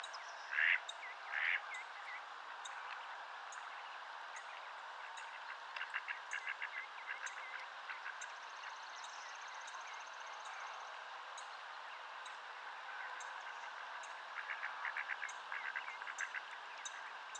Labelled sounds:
Mexican Duck (Anas diazi)
- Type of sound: call
- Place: Parque Estatal Sierra Morelos, Toluca de Lerdo, Toluca, Estado de México, Mexico
- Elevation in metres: 2700
- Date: 2022-07-12 07:47